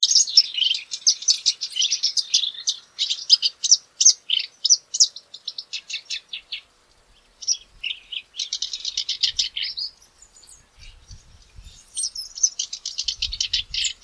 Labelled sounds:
Black-browed Reed Warbler (Acrocephalus bistrigiceps)
- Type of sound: call
- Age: adult
- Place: Krathum Rai (near Bangkok), Nong Chok, Krung Thep Maha Nakhon, Thailand
- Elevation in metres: 0
- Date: 2024-04-09 07:15